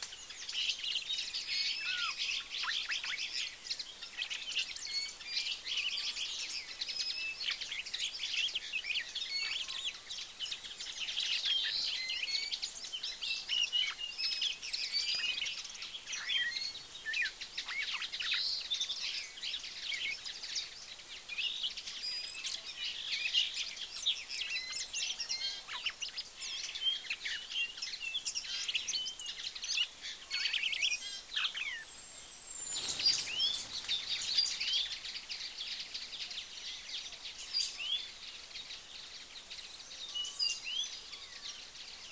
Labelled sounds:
Common Linnet (Linaria cannabina)